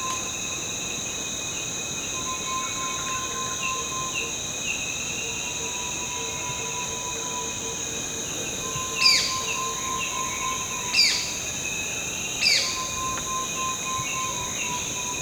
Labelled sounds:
Grey-throated Barbet (Gymnobucco bonapartei)
- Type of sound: call